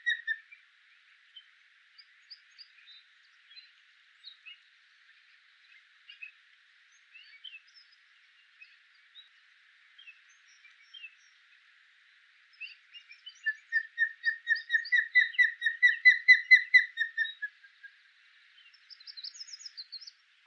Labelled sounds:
Western Osprey (Pandion haliaetus)
- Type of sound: call